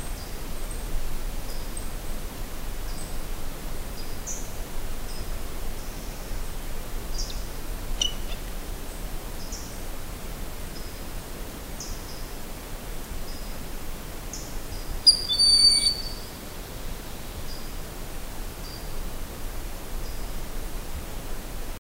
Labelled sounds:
Broad-winged Hawk (Buteo platypterus)
- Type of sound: call